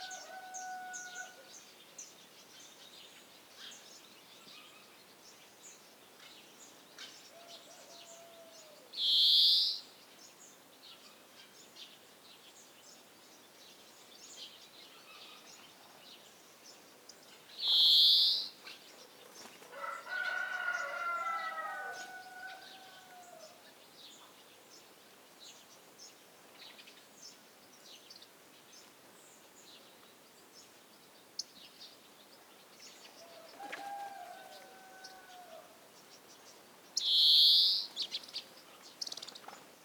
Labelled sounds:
European Greenfinch (Chloris chloris)
- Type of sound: song